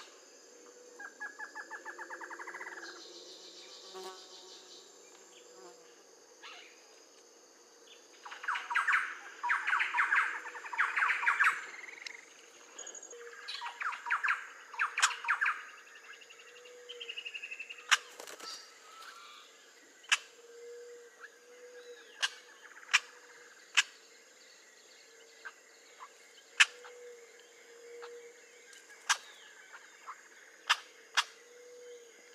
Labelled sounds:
Thrush-like Wren (Campylorhynchus turdinus)